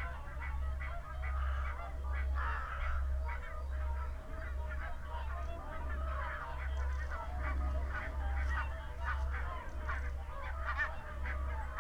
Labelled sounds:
Barnacle Goose (Branta leucopsis)